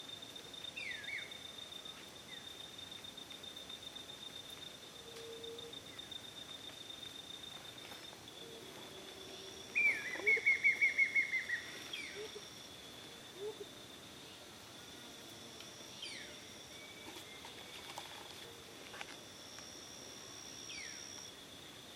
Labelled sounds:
Buff-throated Woodcreeper (Xiphorhynchus guttatus)
- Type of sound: call
- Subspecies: guttatoides
- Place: Caturaí-Goiás Rio dos peixes, Brazil
- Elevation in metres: 700
- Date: 2023-05-09 6:11